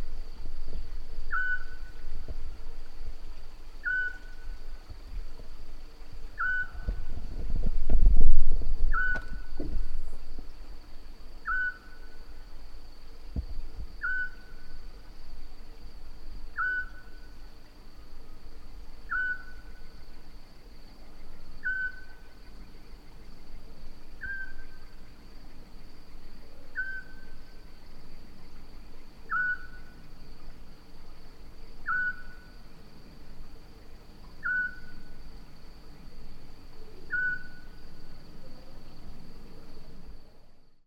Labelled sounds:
Eurasian Scops Owl (Otus scops)